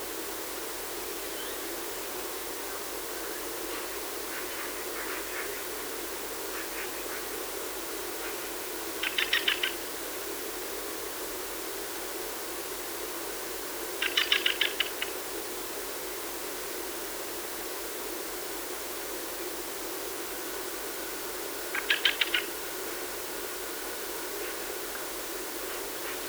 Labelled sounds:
Common Blackbird (Turdus merula)
- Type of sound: alarm call, call
- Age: adult
- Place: Straumsbukta SNI, Norway
- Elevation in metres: 10
- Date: 2024-04-17 16:30
- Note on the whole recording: Parabola placed on ground under feeder, birds perched in trees above